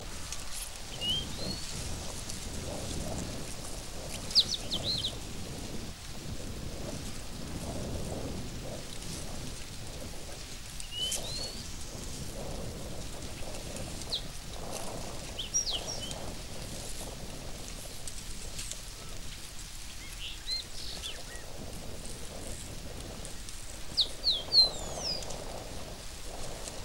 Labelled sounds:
Yellow-winged Blackbird (Agelasticus thilius)